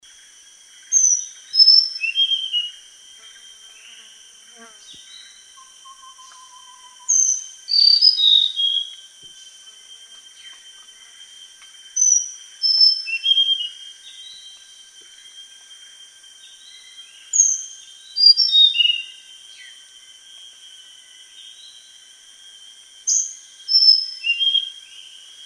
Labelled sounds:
Grey-chested Jungle Flycatcher (Cyornis umbratilis)
- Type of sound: song
- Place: Danum Valley Field Centre, Danum Valley, Sabah, Borneo, Malaysia
- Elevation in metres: 160
- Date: 2008-08-24